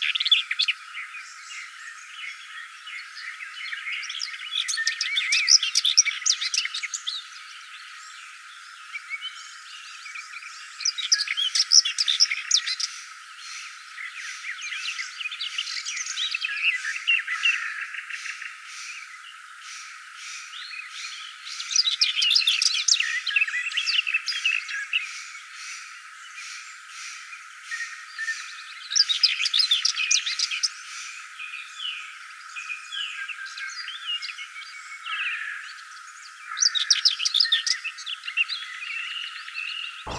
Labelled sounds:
Common Whitethroat (Curruca communis)
- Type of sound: song